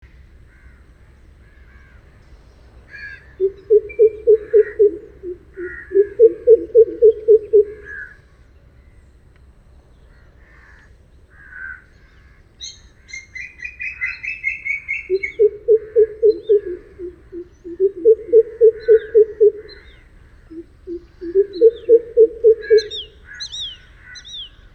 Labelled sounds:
Greater Coucal (Centropus sinensis)
- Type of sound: Call
- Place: Odxel, Goa, India
- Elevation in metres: 0
- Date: 2007-11-12 07:15